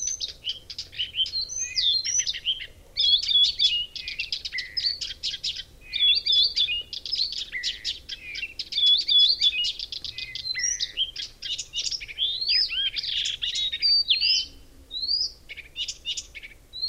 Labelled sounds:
Blyth's Reed Warbler (Acrocephalus dumetorum)